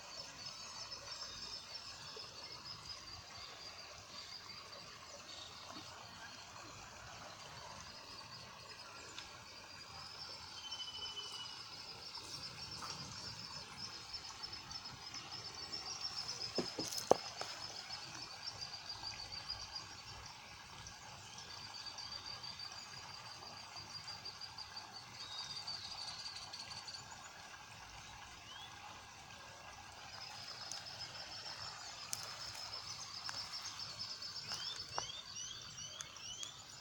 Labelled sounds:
Least Grebe (Tachybaptus dominicus)
- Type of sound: song